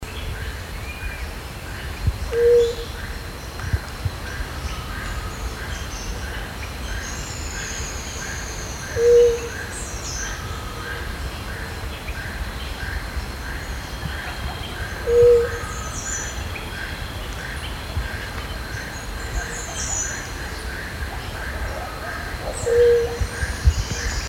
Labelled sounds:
Lined Quail-Dove (Zentrygon linearis)
- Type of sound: song
- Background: Ramphastos sulfuratus (song), Tinamus tao (song), Myiothlypis conspicillata (song)
- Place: Magdalena: San Lorenzo ridge, Sierra Nevada de Santa Marta, Colombia
- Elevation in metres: 1780
- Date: 2007-02-05 06:42
- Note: Humid forest. Krabbe (2008) cut 6. Tape reference: B 67-72